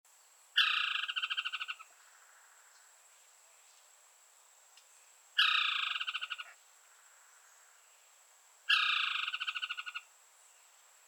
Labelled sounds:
Collared Trogon (Trogon collaris)
- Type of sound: call
- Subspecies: castaneus
- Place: Sadiri Lodge, Bolivia
- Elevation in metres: 900
- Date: 2023-11-05 18:00